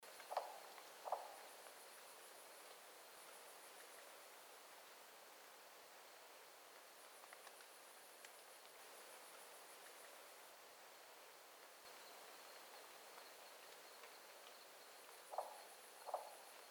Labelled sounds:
Cinnabar Boobook (Ninox ios)
- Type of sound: song
- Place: Wolo, Kolaka Regency, South East Sulawesi, Indonesia
- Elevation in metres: 1890
- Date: 2018-09-18 02:02